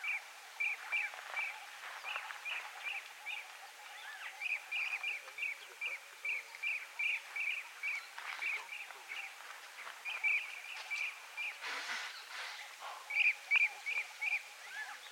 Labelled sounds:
Blue-cheeked Bee-eater (Merops persicus)
- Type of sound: call
- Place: Pointe Saint-Georges, Oussouye, Casamance, Senegal
- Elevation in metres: 10
- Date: 2023-02-08 10:00